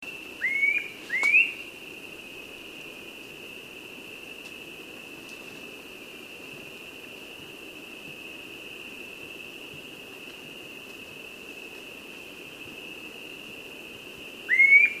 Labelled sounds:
Santa Marta Antpitta (Grallaria bangsi)
- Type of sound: song
- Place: San Lorenzo, Sierra Nevada de Santa Marta, Colombia
- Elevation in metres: 2600
- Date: 2009-07-08